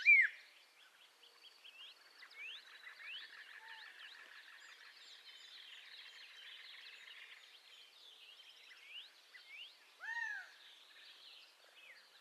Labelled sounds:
Pyrrhuloxia (Cardinalis sinuatus)
- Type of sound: song